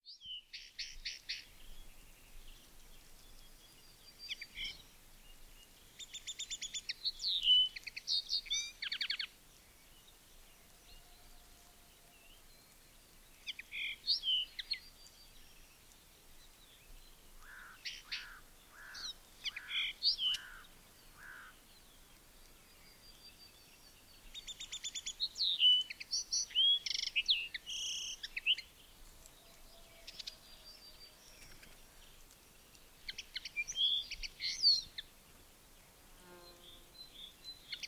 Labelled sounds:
Common Linnet (Linaria cannabina)
- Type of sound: song
- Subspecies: cannabina
- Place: Järveküla, Tarvastu Parish, Viljandi County, Estonia
- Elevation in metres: 50
- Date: 2017-07-09 06:00